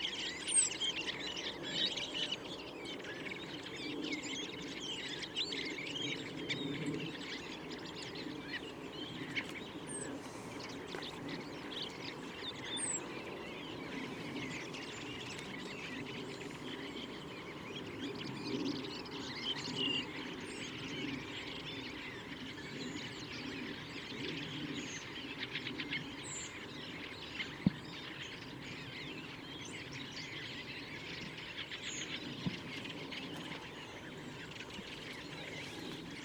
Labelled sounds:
Redwing (Turdus iliacus)